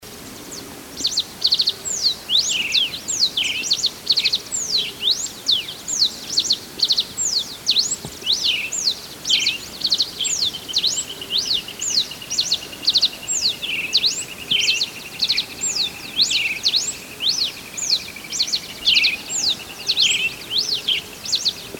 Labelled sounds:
Ringed Warbling Finch (Microspingus torquatus)
- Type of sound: song
- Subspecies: pectoralis
- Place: Tucumán: Quilmes road, Argentina
- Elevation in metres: 1777
- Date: 2019-11-05 06:08